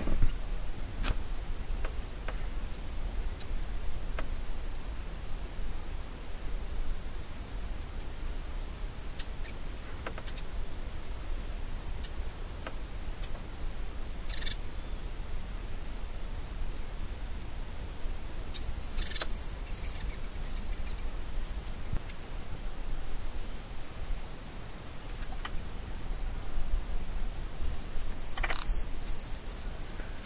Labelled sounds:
Cape Penduline Tit (Anthoscopus minutus)
- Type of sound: call